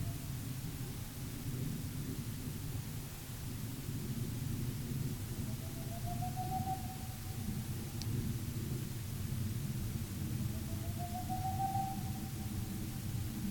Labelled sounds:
Boreal Owl (Aegolius funereus)
- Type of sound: song